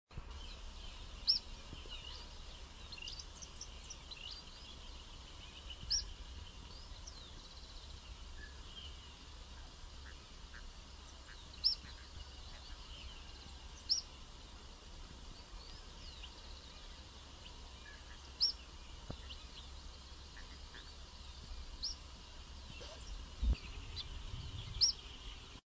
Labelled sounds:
Scarlet Flycatcher (Pyrocephalus rubinus)
- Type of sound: call, song
- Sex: female, male
- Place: Estancia La Candelaria, Lobos, Buenos Aires, Argentina
- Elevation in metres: 30
- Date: 1978-10-27 10:30
- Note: Short "pnt" notes from a nesting female that was incubating eggs. Also a faint male song